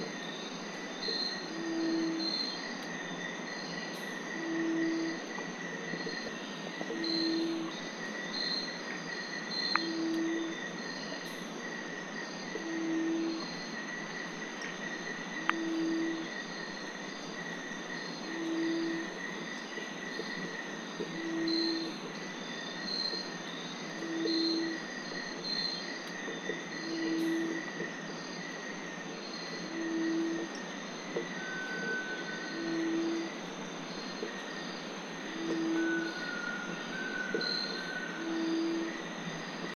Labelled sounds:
Ruddy Quail-Dove (Geotrygon montana)
- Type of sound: song